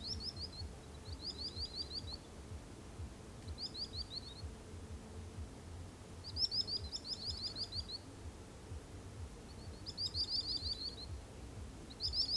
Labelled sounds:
Common Sandpiper (Actitis hypoleucos)
- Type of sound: call